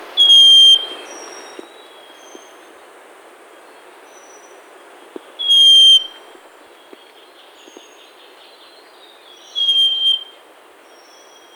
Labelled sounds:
Eyebrowed Wren-Babbler (Napothera epilepidota)
- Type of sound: song
- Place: Gunung Gede National Park, Java, Indonesia
- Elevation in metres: 1500
- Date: 1996-04-06
- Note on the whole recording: Somewhat low-frequency filtered